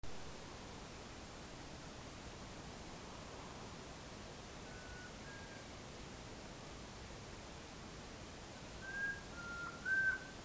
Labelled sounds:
Chestnut-crowned Antpitta (Grallaria ruficapilla)
- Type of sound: song
- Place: Arcabuco, Boyacá, Colombia
- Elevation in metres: 3100
- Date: 2015-03-03 16:10